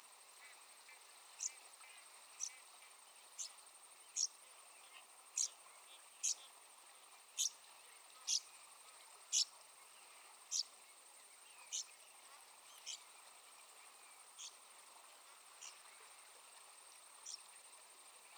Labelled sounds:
Australian Pipit (Anthus australis)
- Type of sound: flight call
- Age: adult
- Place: Roebuck Plains, Shire of Broome, Western Australia, Australia
- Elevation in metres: 10
- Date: 2023-01-14 08:20